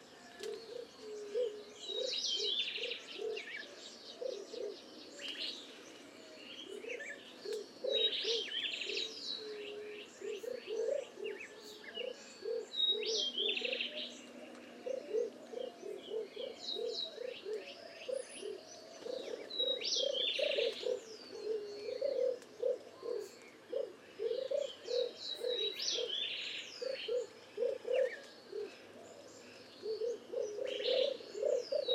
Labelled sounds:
Russet-crowned Motmot (Momotus mexicanus)